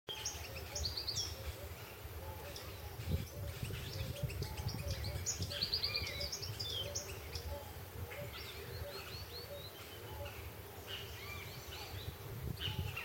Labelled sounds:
Scrub Euphonia (Euphonia affinis)
- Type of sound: song
- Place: Finca La Florida, Somotillo, Chinandega, Nicaragua
- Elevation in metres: 50
- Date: 2011-07-07 10:21